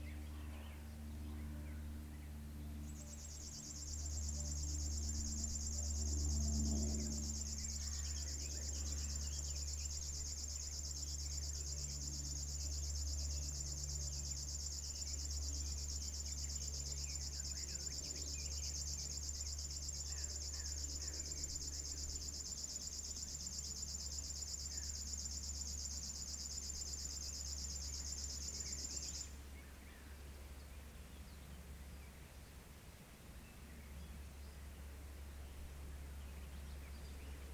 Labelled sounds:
River Warbler (Locustella fluviatilis)
- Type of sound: song